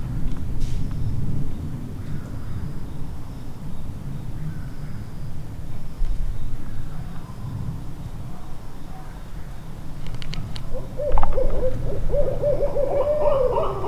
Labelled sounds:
Barred Owl (Strix varia)